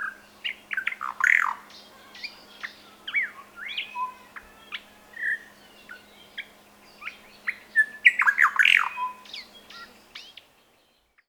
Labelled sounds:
Eastern Nicator (Nicator gularis)
- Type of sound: song